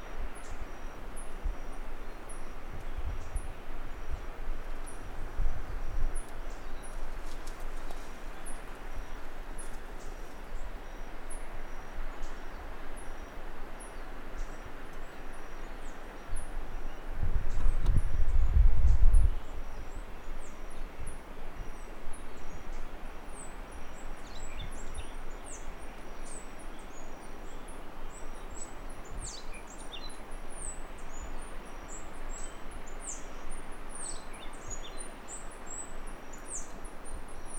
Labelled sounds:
Sierra Nevada Brushfinch (Arremon basilicus)
- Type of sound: call, song
- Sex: male
- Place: Finca San Martín, vereda La Tagua, cgto. Minca, Santa Marta, Magdalena, Colombia
- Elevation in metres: 1600
- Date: 2019-03-22 14:30
- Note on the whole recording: Male (#7) sings below the San Martin farm house in old secondary forest at 20 m from the ecotone with pastures. Female not seen. Sound recording made with Sennheiser ME 67 microphone and TASCAM DR 40